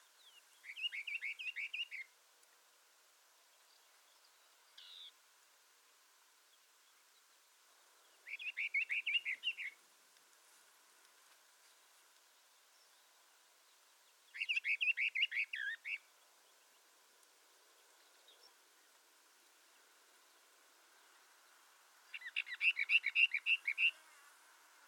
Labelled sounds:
Western Orphean Warbler (Curruca hortensis)
- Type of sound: song
- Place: Salses-le-Château, Pyrénées-Orientales, Occitanie, France
- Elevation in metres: 170
- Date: 2021-05-24 09:00